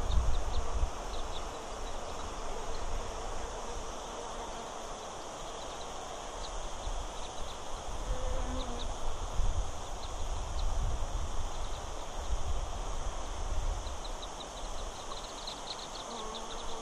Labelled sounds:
Red Crossbill (Loxia curvirostra)